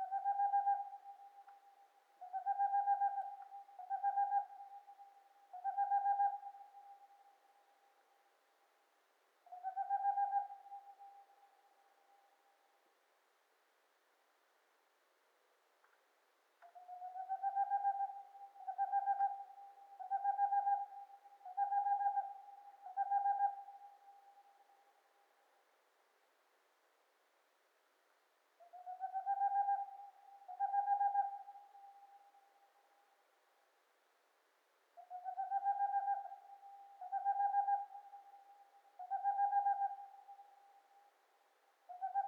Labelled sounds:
Boreal Owl (Aegolius funereus)
- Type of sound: song